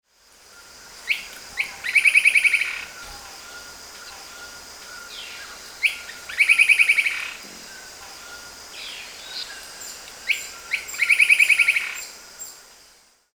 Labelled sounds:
Brown-rumped Foliage-gleaner (Automolus melanopezus)
- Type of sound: canto
- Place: Ramal do Noca, Brazil
- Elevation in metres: 200
- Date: 2018-07-24 10:45